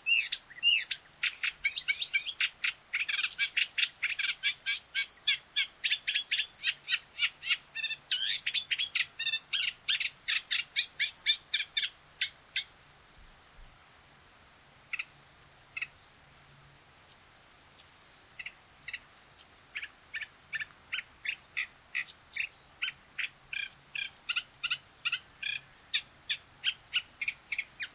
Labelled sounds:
Eurasian Reed Warbler (Acrocephalus scirpaceus)
- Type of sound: song